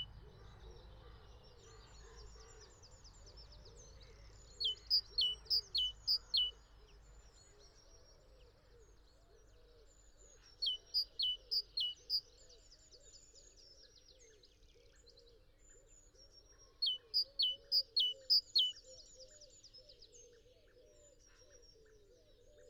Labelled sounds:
Great Tit (Parus major)
- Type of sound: song